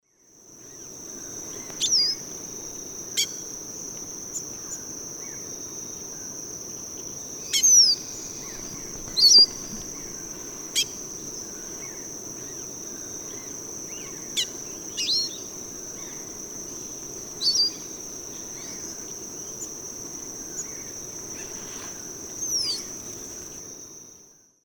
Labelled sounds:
Olivaceous Siskin (Spinus olivaceus)
- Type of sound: call
- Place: Napo: km 11.6 Narupa-Loreto road, Ecuador
- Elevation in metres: 1275